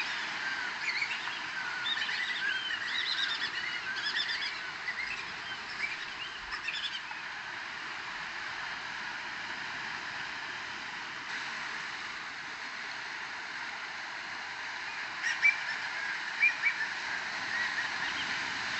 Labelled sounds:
Barolo Shearwater (Puffinus baroli)